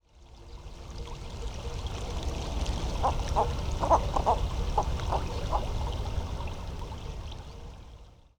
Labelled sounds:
Western Cattle Egret (Bubulcus ibis)
- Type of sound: call
- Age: adult
- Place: Corigliano-Rossano, Province of Cosenza, Calabria, Italy
- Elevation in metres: 0
- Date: 2023-12-28 15:43